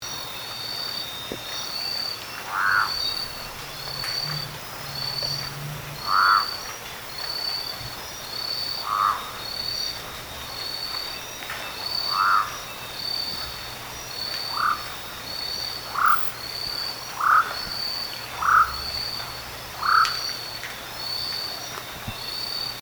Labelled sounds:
Blackish Nightjar (Nyctipolus nigrescens)
- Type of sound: call, song
- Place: Cristalino Jungle Lodge, Alta Floresta, Mato Grosso, Brazil
- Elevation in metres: 260
- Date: 2018-08-06 05:00
- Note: About 50ft away in grassy clearing within terra firme